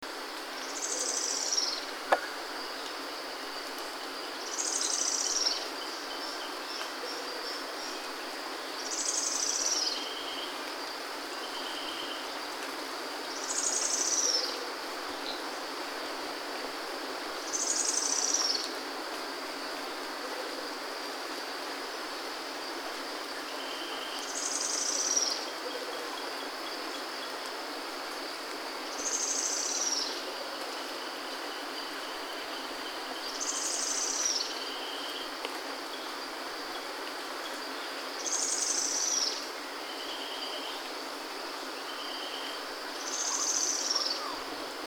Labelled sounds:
Pallid Spinetail (Cranioleuca pallida)
- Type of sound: song
- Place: São Miguel Arcanjo, São Paulo, Brazil
- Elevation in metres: 800
- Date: 2015-10-25 07:00
- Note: FCF01555 - Fonoteca Casa da Floresta